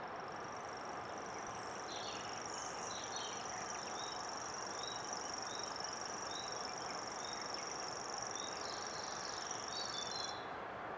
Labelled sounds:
Common Grasshopper Warbler (Locustella naevia)
- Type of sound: song
- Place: Sablons, Isère, Auvergne-Rhône-Alpes, France
- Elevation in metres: 130
- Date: 2022-04-19 09:00